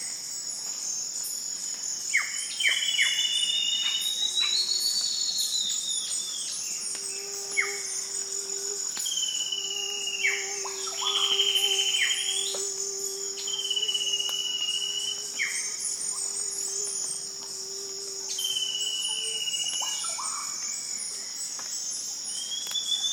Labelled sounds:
Red-billed Scythebill (Campylorhamphus trochilirostris)